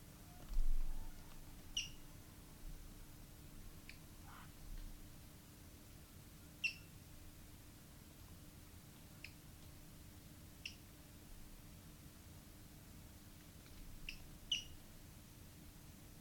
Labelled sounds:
Pearly-vented Tody-Tyrant (Hemitriccus margaritaceiventer)